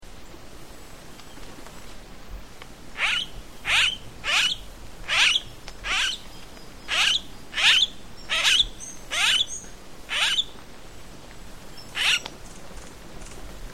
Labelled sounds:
Southern Mountain Cacique (Cacicus chrysonotus)
- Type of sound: call
- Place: Chojña Khota, first lower camp; near Inquisivi, La Paz, Bolivia
- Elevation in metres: 3100
- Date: 1993-12-07 7:30
- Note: One bird